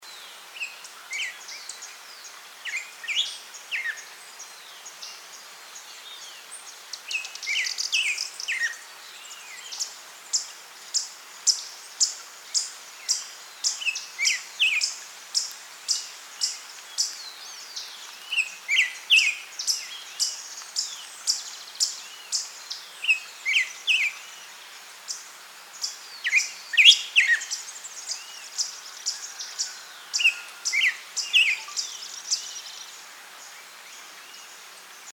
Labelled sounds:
Black-backed Grosbeak (Pheucticus aureoventris)
- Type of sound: song
- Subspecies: crissalis
- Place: Entrance road to Hacienda La Ciénega, Lasso, Cotopaxi, Ecuador
- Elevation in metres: 3000
- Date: 2015-04-12 07:25